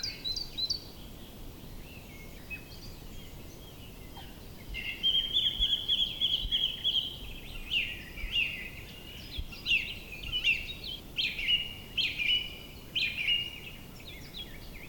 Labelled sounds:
Song Thrush (Turdus philomelos)
- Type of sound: song